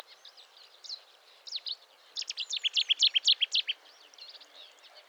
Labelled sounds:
Cetti's Warbler (Cettia cetti)
- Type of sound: song
- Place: Guissény, Finistère, Bretagne, France
- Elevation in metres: 0
- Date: 2021-05-29 10:00